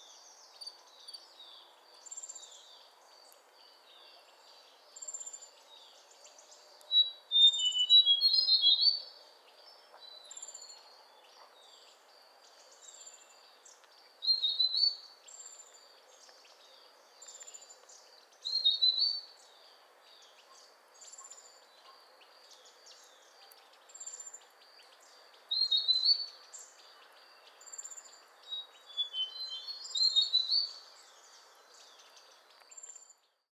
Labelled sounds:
Lesser Shortwing (Brachypteryx leucophris)
- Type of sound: song